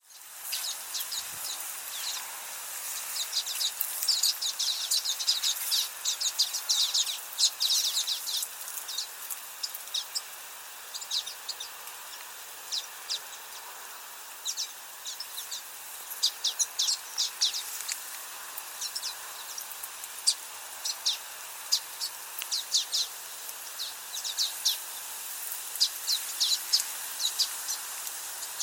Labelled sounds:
Common Waxbill (Estrilda astrild)
- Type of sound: call
- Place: Parque de Lazer do Castelinho (near Vila Nova de Cerveira), Vila Nova de Cerveira, Viana do Castelo, Portugal
- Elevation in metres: 0
- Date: 2020-10-24 12:16